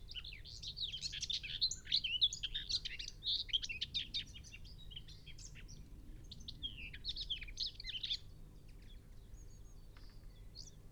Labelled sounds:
Common Whitethroat (Curruca communis)
- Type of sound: song